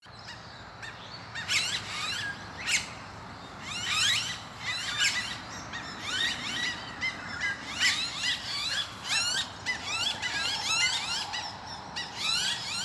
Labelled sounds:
Blue-faced Honeyeater (Entomyzon cyanotis)
- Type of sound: call
- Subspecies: cyanotis
- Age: adult
- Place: Aspley, Brisbane City, Queensland, Australia
- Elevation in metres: 30
- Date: 2020-11-26 04:44
- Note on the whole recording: mobbing call, assisting Noisy Friarbird in mobbing immature Southern Boobook